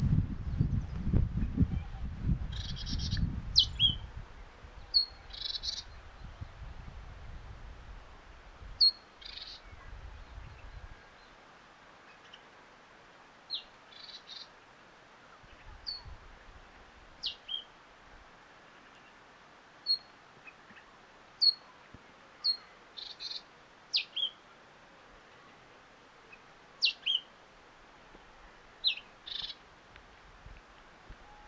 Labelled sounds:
Coal Tit (Periparus ater)
- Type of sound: call
- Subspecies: atlas
- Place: Al Haouz, Marrakech-Safi, Morocco
- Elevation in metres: 2600
- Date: 2019-03-28 14:00